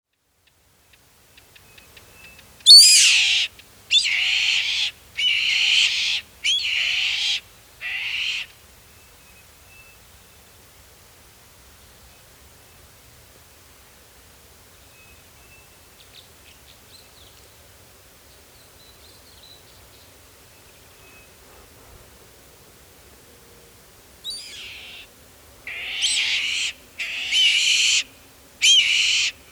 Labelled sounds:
Yellow-headed Caracara (Milvago chimachima)
- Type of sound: song, subsong
- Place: Queimados, Rio de Janeiro, Brazil
- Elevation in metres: 60
- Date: 2020-08-18 08:06